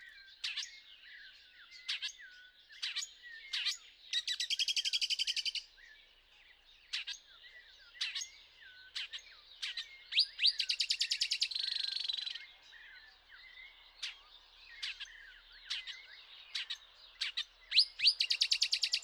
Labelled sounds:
White-throated Towhee (Melozone albicollis)
- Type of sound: song